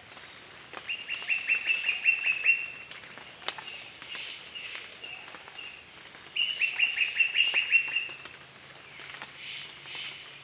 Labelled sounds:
White-throated Treecreeper (Cormobates leucophaea)
- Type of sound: call